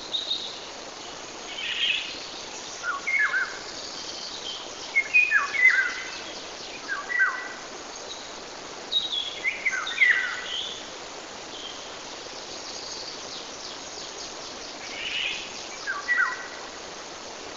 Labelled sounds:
Eurasian Golden Oriole (Oriolus oriolus)